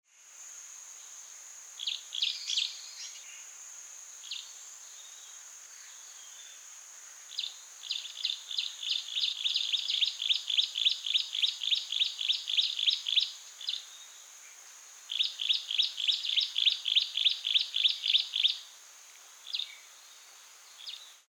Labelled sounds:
Buff-throated Apalis (Apalis rufogularis)
- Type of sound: song
- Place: Kirimia, Semuliki National Park, Bundibugyo, Western Region, Uganda
- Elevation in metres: 700
- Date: 2015-03-09 11:39